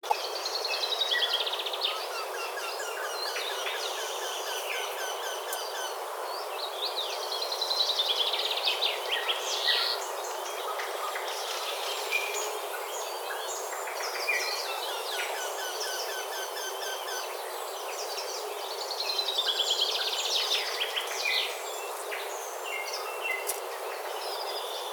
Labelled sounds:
Eurasian Wryneck (Jynx torquilla)
- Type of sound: song
- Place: Cheboksary, gorod Cheboksary, Республика Чувашская - Чувашия, Russian Federation
- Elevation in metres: 190
- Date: 2014-05-22 11:00